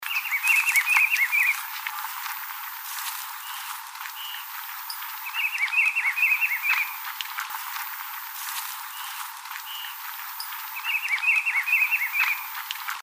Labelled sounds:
Rufous-browed Peppershrike (Cyclarhis gujanensis)
- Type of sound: song
- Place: Reserva Ecológica Costanera Sur, Buenos Aires, Argentina
- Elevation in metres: 0
- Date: 2015-09-27 12:00